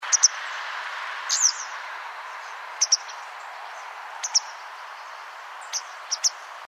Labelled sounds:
Grey Wagtail (Motacilla cinerea)
- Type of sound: flight call
- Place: El Salencar, Barruera, Catalunya, Spain
- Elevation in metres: 900
- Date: 2012-08-25 07:04